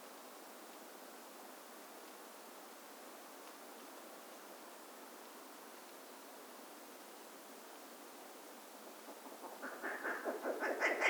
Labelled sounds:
Rufous-legged Owl (Strix rufipes)